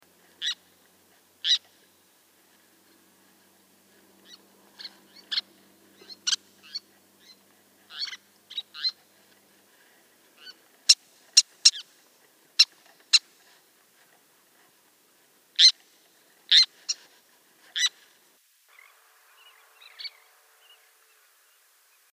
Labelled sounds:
Least Tern (Sternula antillarum)
- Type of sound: call
- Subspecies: browni
- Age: adult
- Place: El Golfo de Santa Clara, Sonora, Mexico
- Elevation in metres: 0
- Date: 2021-05-21 15:29
- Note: in flight along the beach; interval shortened at 0:10.5 for two more flying by; shortened at 0:18 for another call